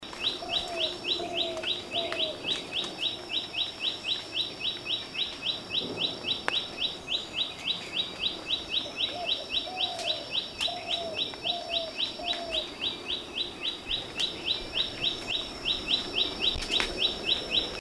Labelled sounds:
Common Tailorbird (Orthotomus sutorius)
- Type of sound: call
- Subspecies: luteus
- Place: Nameri Eco Camp, Potasali, Assam, India
- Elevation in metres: 100
- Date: 2012-11-27 16:30